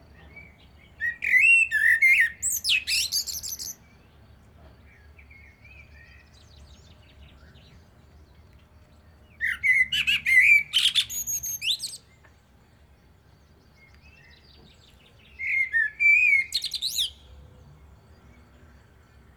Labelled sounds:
Common Blackbird (Turdus merula)
- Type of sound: song